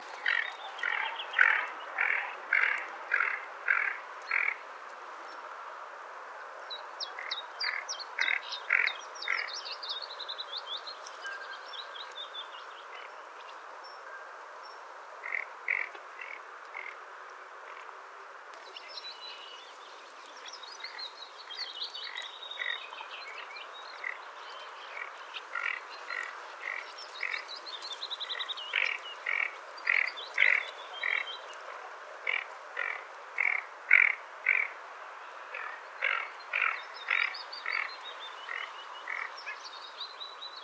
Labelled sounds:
Tufted Duck (Aythya fuligula)
- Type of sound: flight call, song
- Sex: male
- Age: adult
- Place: Laugen (Lake), Harstad, Troms og Finnmark, Norway
- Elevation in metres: 20
- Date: 2019-05-30 19:00
- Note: Distant call